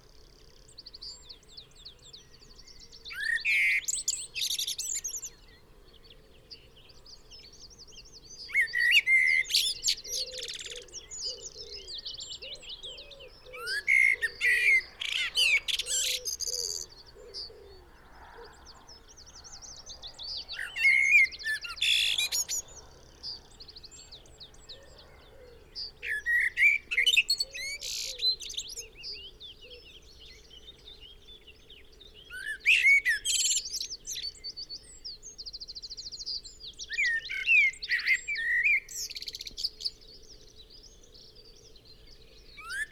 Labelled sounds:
Common Blackbird (Turdus merula)
- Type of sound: song